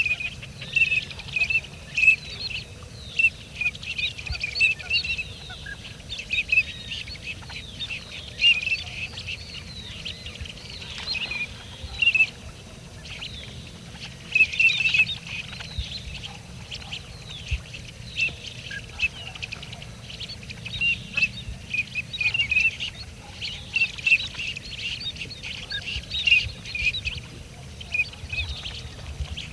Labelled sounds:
Yellow-billed Teal (Anas flavirostris)
- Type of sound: call